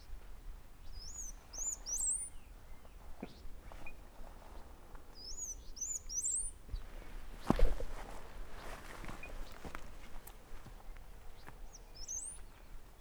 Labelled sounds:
Rufous-backed Inca Finch (Incaspiza personata)
- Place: San Juan District (near Cajamarca), Cajamarca, Cajamarca, Peru
- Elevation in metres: 3200
- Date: 2021-12-20 06:00